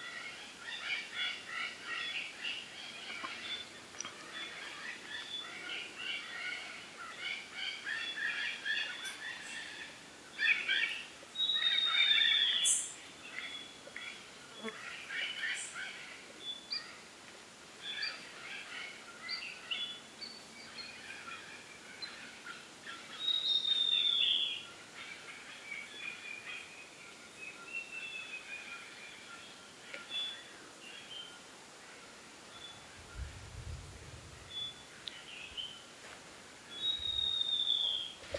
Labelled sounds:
Southern Chestnut-tailed Antbird (Sciaphylax hemimelaena)
- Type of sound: song